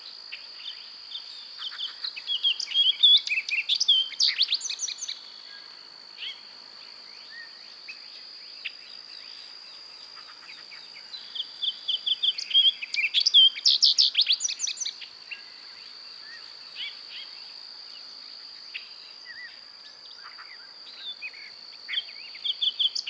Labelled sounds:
Orchard Oriole (Icterus spurius)
- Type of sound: song